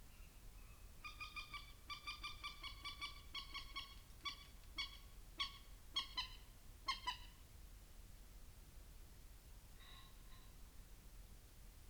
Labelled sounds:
Little Owl (Athene noctua)
- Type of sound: flight call
- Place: Ryedale District (near Helperthorpe), North Yorkshire, England, United Kingdom
- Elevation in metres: 80
- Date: 2018-04-09 05:09
- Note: Little owl call ... not filtered ... binaural dummy head ... background noise